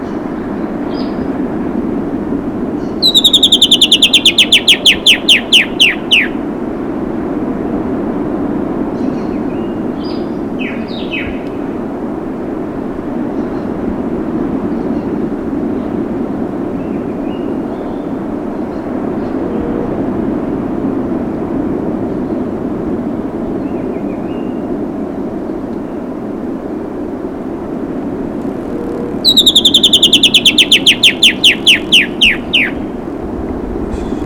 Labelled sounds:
White-bellied Antbird (Myrmeciza longipes)
- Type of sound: song
- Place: Department of Magdalena; Parque Nacional Natural Tayrona, Colombia
- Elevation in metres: 340
- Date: 2016-04-08 07:30